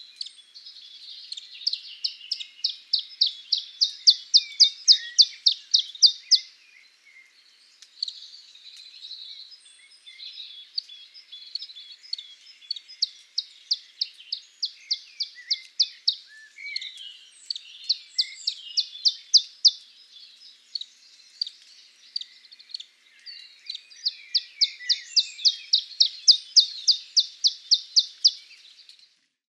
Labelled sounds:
Iberian Chiffchaff (Phylloscopus ibericus)
- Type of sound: song